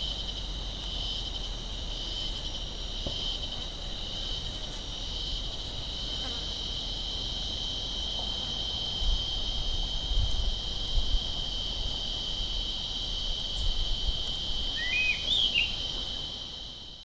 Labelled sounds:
Kurrichane Thrush (Turdus libonyana)
- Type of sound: song